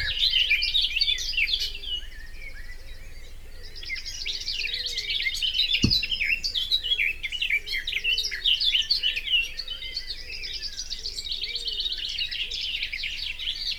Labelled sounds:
Garden Warbler (Sylvia borin)
- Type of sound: song